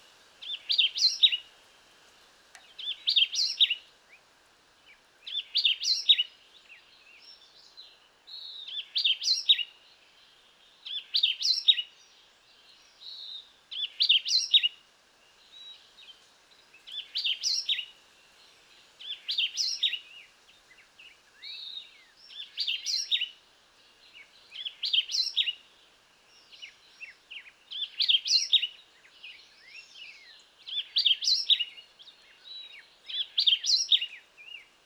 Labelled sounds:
Slaty Vireo (Vireo brevipennis)
- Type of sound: song
- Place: Tlalixtac de Cabrera, Tlalixtac de Cabrera, Oaxaca, Mexico
- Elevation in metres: 1600
- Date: 2022-07-03 11:40